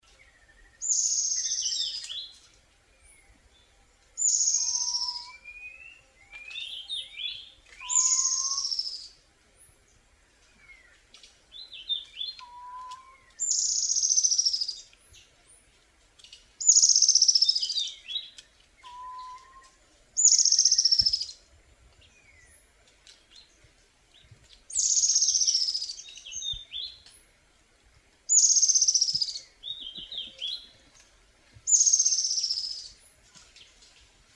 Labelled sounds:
Ornate Stipplethroat (Epinecrophylla ornata)
- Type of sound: call, song
- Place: Carajás National Park - Parauapebas - Pará - Brasíl, Brazil
- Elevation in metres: 650
- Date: 2017-05-16 11:30